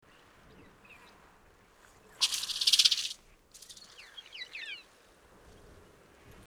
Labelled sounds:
Long-tailed Paradise Whydah (Vidua paradisaea)
- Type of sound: wing noise
- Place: Awash National Park, Ethiopia
- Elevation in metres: 1000
- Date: 2014-12-24 16:00
- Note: distinctive wing rattle made by a male in breeding plumage as it flew from the top of a tall acacia in fairly dense, grassy acacia savanna